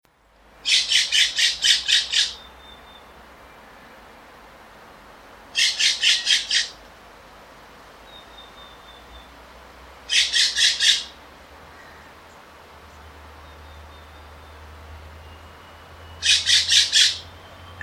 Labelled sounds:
California Scrub Jay (Aphelocoma californica)
- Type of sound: call
- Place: 2310 North Wygant Street, North Portland, Multnomah County, Oregon, United States
- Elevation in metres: 60
- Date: 2018-07-08 09:29